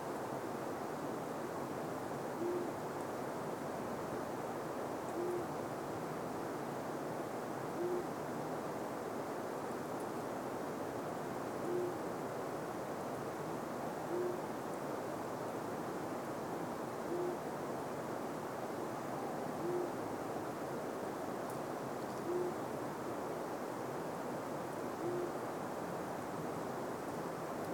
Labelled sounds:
Long-eared Owl (Asio otus)
- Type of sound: song